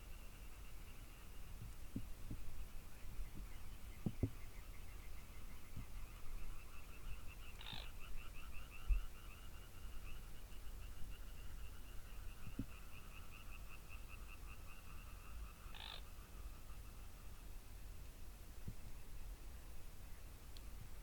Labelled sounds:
Baillon's Crake (Zapornia pusilla)
- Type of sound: call